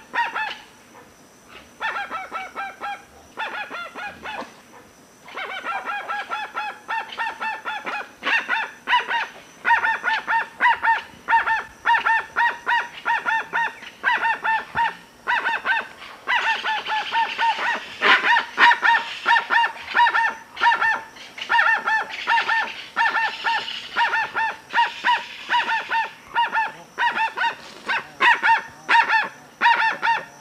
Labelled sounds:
Chestnut-bellied Guan (Penelope ochrogaster)
- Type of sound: alarm call